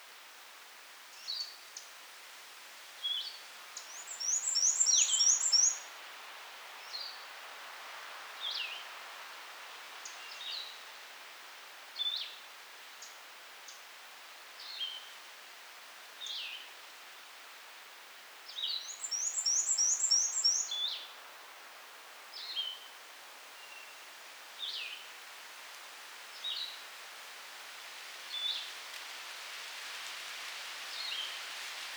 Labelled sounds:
Black-and-white Warbler (Mniotilta varia)
- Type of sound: song
- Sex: male
- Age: adult
- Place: GWNF, Emerald Pond, Page County, Virginia, United States
- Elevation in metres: 750
- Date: 2023-05-18 12:18